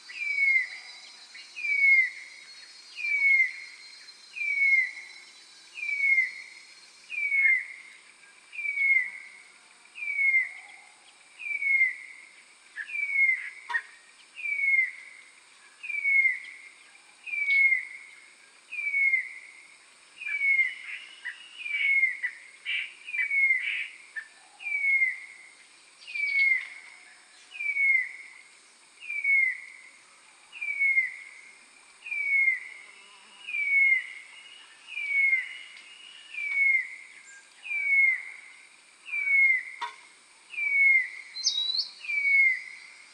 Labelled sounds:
Slaty-capped Shrike-Vireo (Vireolanius leucotis)
- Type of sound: song